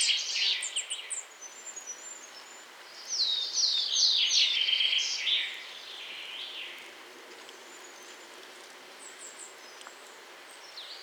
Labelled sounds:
Willow Tit (Poecile montanus)